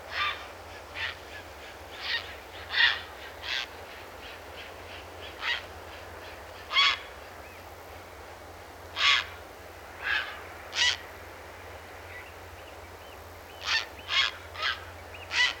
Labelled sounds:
Grey Heron (Ardea cinerea)
- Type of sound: call, nocturnal flight call
- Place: Île-de-Sein, Finistère, Bretagne, France
- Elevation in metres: 0
- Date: 2020-09-01 01:00